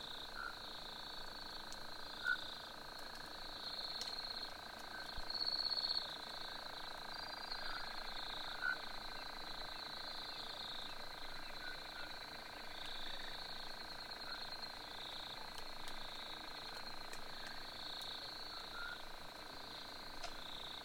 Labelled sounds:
Rufous-cheeked Nightjar (Caprimulgus rufigena)
- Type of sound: call